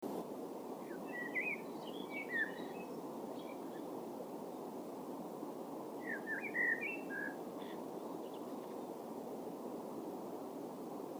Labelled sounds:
Common Blackbird (Turdus merula)
- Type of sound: song
- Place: Augsburg, Siebentischwald, east of past Behringer Hof, Germany
- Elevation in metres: 500
- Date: 2017-06-09 21:00
- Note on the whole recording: in undergrowth in mixed forest -sound was 4 days long trapped at this place -habi{KNÖd-2}